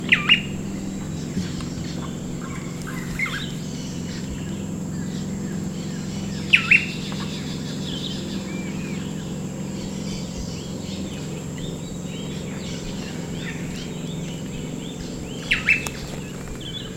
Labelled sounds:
Brownish Elaenia (Elaenia pelzelni)
- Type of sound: call
- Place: Rio Madeira, near Autazes, Amazonas., Brazil
- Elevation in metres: 30
- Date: 2014-05-24 08:00
- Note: River island in Rio Madeira